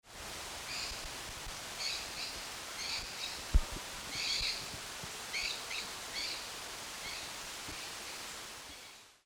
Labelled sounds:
Maroon-tailed Parakeet (Pyrrhura melanura)